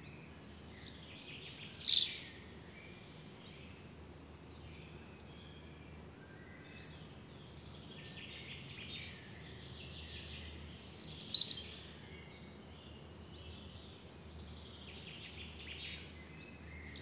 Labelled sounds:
European Robin (Erithacus rubecula)
- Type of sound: song